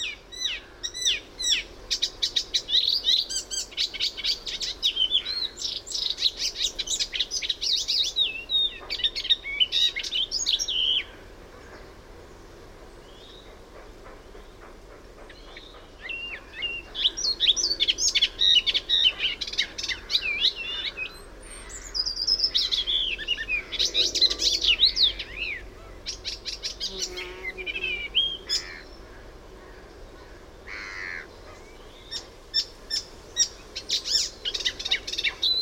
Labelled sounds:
Icterine Warbler (Hippolais icterina)
- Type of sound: song